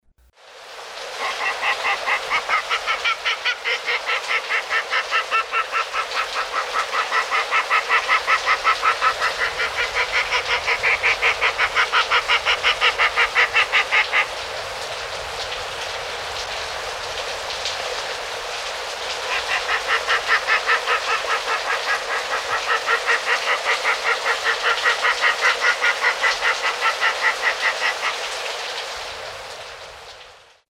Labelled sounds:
Carunculated Caracara (Phalcoboenus carunculatus)
- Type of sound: calls
- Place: Pichincha: Yanacocha, Volcán Pichincha, Ecuador
- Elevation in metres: 3460